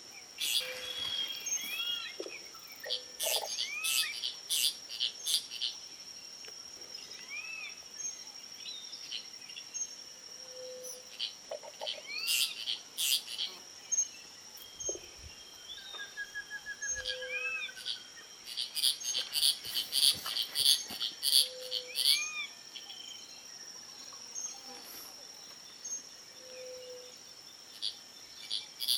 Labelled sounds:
Masked Tityra (Tityra semifasciata)
- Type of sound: song
- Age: adult
- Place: Porto Franco, Maranhão Ecopousada Brasil, Brazil
- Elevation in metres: 280
- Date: 2022-12-07 7:35
- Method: in the hand